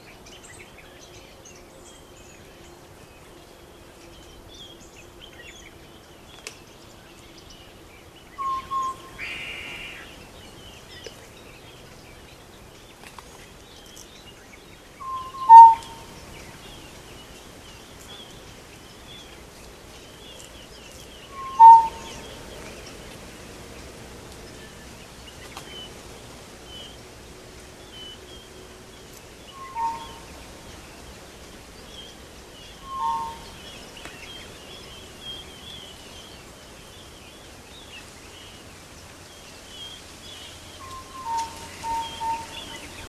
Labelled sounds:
Ethiopian Boubou (Laniarius aethiopicus)